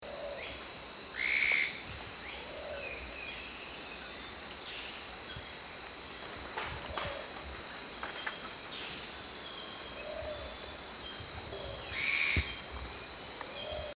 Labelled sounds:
Double-banded Pygmy Tyrant (Lophotriccus vitiosus)
- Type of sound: song
- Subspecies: congener
- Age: adult
- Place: Rio Javarí, AM. Reserva Natural Palmarí, Brazil
- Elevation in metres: 80
- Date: 2020-09-23 08:00